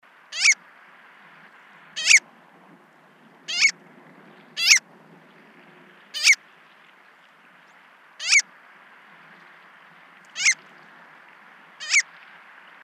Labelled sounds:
Andean Flicker (Colaptes rupicola)
- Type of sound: call
- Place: Patapampa, Arequipa, Peru
- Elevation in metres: 4750
- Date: 2009-11-13 09:20